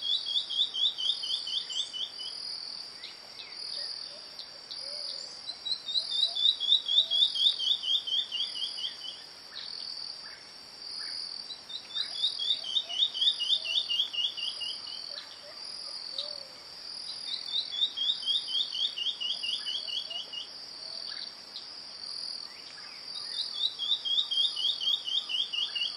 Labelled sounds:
Dusky Leaftosser (Sclerurus obscurior)